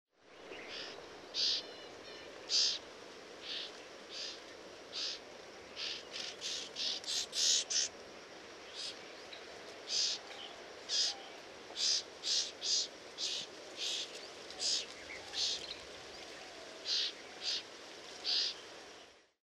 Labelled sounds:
Marshall's Iora (Aegithina nigrolutea)
- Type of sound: call
- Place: Udawalawa National Park, Sri Lanka
- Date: 2016-03-28 17:00